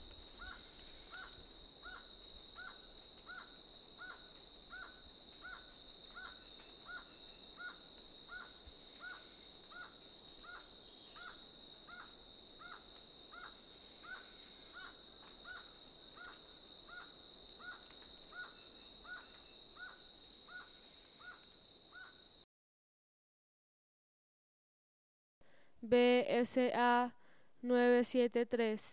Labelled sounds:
Crimson-rumped Toucanet (Aulacorhynchus haematopygus)
- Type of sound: song